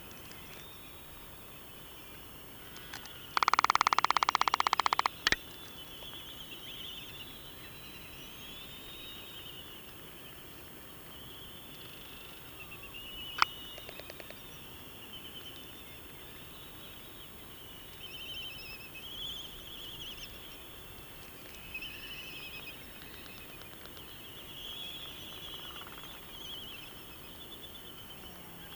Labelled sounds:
Laysan Albatross (Phoebastria immutabilis)
- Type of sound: call